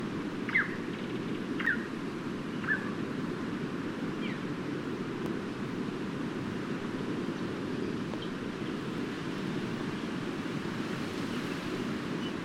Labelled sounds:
Mangrove Honeyeater (Gavicalis fasciogularis)
- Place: Armstrong Beach, Mackay Regional, Queensland, Australia
- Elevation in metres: 10
- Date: 2000-11-11 08:00
- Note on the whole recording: mangroves; several individuals of this species seen here at about the time of this recording but they were hidden when calling